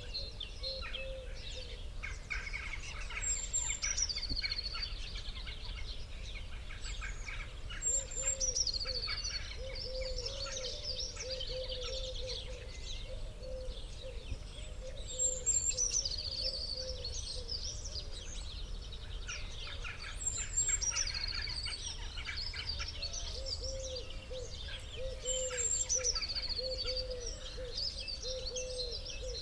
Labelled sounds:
Eurasian Blue Tit (Cyanistes caeruleus)
- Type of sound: call